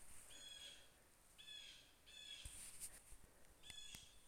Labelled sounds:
Blue Jay (Cyanocitta cristata)
- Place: Les Laurentides Regional County Municipality (near Mont-Tremblant), Laurentides, Quebec, Canada
- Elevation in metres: 650
- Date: 2022-09-25 09:30